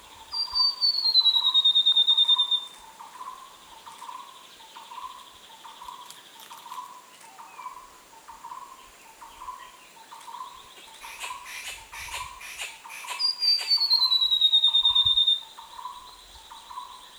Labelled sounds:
Grey-throated Babbler (Stachyris nigriceps)
- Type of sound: song
- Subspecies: davisoni
- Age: adult
- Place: Jalan Richmond, Fraser's Hill, Malaysia
- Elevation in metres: 1300
- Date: 2024-01-14 16:11